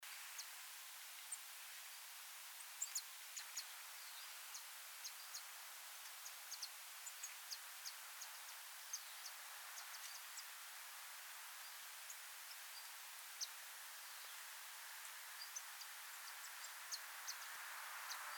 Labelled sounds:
Arabian Serin (Crithagra rothschildi)
- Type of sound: call, song
- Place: Dahna Falls مطعم ومنتجع واجهة تنومة (near Tanomah), Tanomah, Aseer Province, Saudi Arabia
- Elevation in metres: 2200
- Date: 2021-12-02 10:29